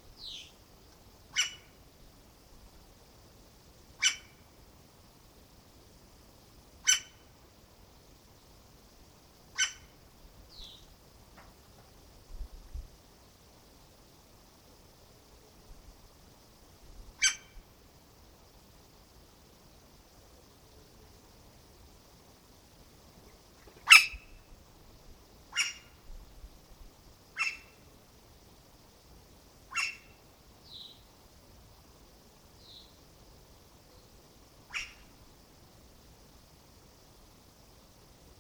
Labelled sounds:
Greater Yellownape (Chrysophlegma flavinucha)
- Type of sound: call